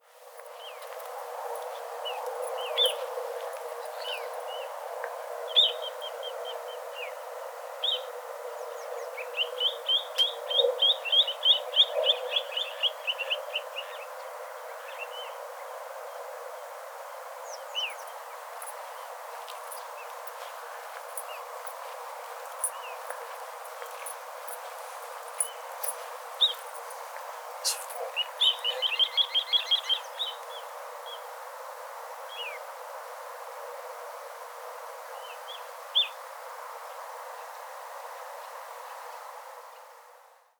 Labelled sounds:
Long-billed Plover (Charadrius placidus)
- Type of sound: alarm call, call
- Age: adult
- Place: Daejeon, Daejeon, South Korea
- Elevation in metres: 60
- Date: 2017-05-04 15:30